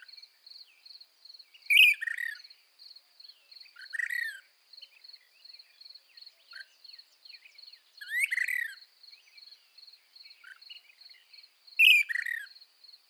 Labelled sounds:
Brown-crested Flycatcher (Myiarchus tyrannulus)
- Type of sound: dawn song